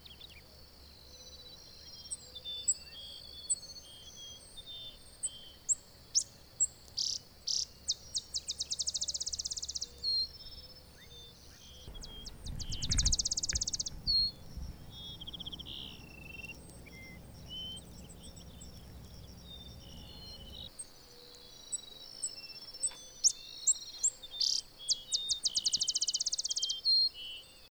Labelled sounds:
Botteri's Sparrow (Peucaea botterii)
- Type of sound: song